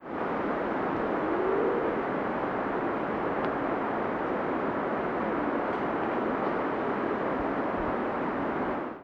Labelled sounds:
Laurel Pigeon (Columba junoniae)
- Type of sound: song
- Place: Isla de la Gomera (near San Sebastián de La Gomera), Santa Cruz de Tenerife, Canarias, Spain
- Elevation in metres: 1200
- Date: 2015-02-22 17:00
- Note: Extremely soft sound and very bad rec, but only one other on XC